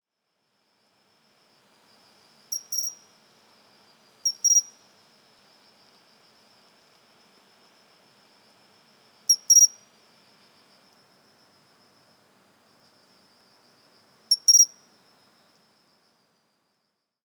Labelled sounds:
Xenogryllus marmoratus
- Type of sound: calling song
- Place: Tianlin Community, Shanghai, China
- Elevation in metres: 10
- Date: 2023-08-12 01:08